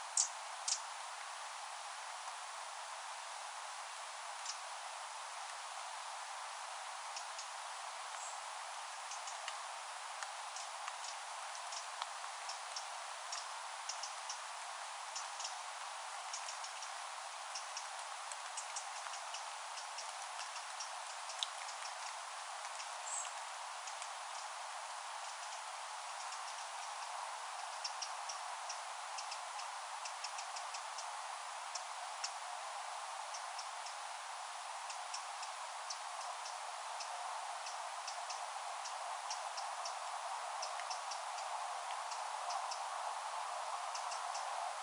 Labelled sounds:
Eurasian Wren (Troglodytes troglodytes)